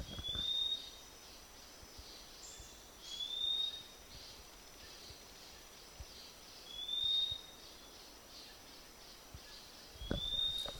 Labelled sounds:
Tawny-crowned Greenlet (Tunchiornis ochraceiceps)
- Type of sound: call
- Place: Costa Rica TCU Research Station, Costa Rica
- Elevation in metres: 650
- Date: 2011-03-17 06:30